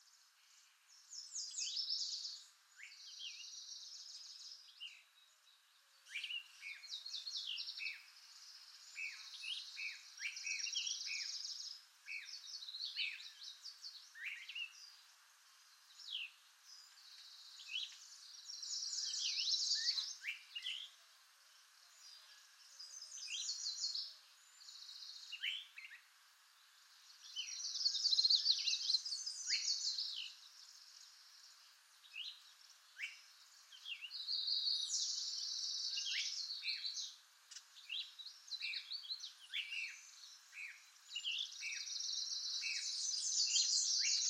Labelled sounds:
Plumbeous Vireo (Vireo plumbeus)
- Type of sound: song